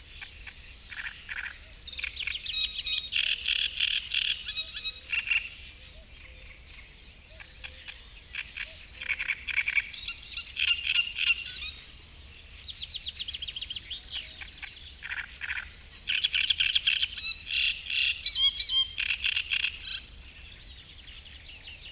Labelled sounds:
Marsh Frog (Pelophylax ridibundus)
- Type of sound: advertisement call